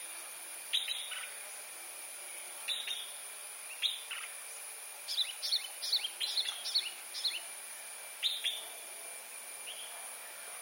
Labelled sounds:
Loten's Sunbird (Cinnyris lotenius)
- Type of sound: call